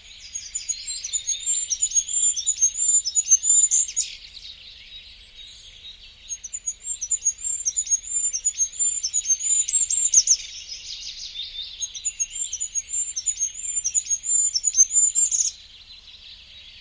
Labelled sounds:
Goldcrest (Regulus regulus)
- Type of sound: song